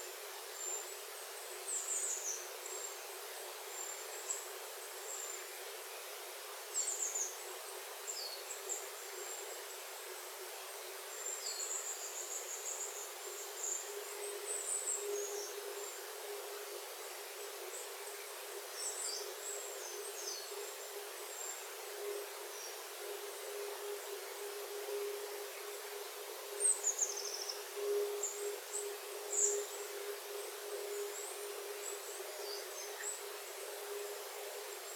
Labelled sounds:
Long-tailed Tit (Aegithalos caudatus)